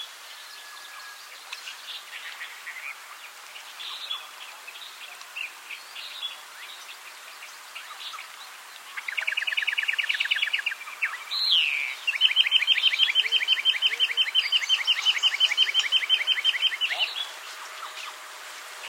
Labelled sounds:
Madagascar Swamp Warbler (Acrocephalus newtoni)
- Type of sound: Song